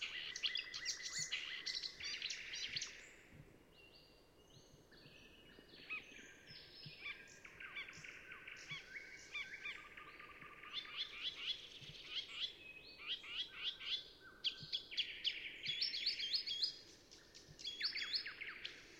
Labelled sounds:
Marsh Warbler (Acrocephalus palustris)
- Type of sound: song